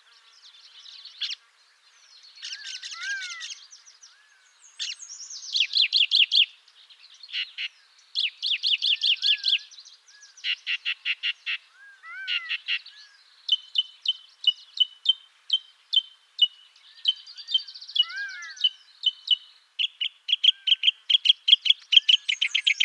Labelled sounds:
Northern Mockingbird (Mimus polyglottos)
- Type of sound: song